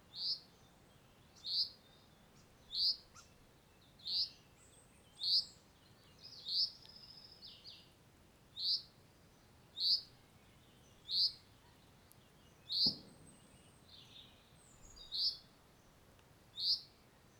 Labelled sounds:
Common Chaffinch (Fringilla coelebs)
- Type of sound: call